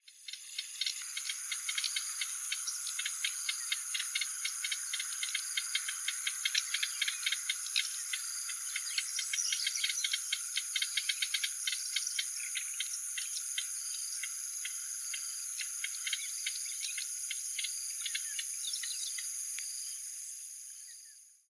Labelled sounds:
Pallas's Grasshopper Warbler (Helopsaltes certhiola)
- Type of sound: call
- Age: adult
- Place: Chui Chak Paddyfields, Perak, Malaysia
- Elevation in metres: 20
- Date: 2024-01-28 07:30